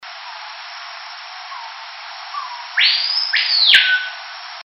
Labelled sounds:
Screaming Piha (Lipaugus vociferans)
- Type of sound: song
- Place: La Sonora-Piamonte, Cauca, Colombia
- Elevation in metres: 440
- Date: 2019-10-18 10:00